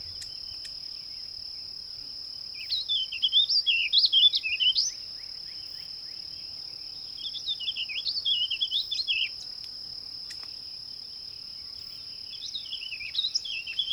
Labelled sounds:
Warbling Vireo (Vireo gilvus)
- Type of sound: call, song
- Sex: male
- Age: adult
- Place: Honker Bay, Land Between the Lakes, Lyon Co., KY, United States
- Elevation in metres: 110
- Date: 2023-05-25 11:00
- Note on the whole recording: Male singing from willow tree in edge of lake